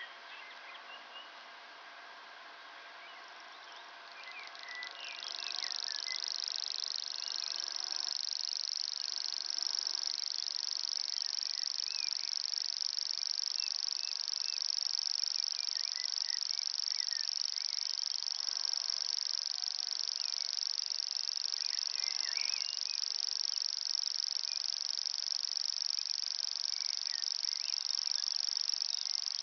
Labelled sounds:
Common Grasshopper Warbler (Locustella naevia)
- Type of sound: song